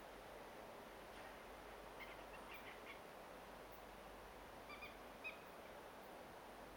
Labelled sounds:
Bar-tailed Godwit (Limosa lapponica)
- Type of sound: nocturnal flight call
- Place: Dunkerque, Nord, Hauts-de-France, France
- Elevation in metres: 10
- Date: 2021-09-04 03:35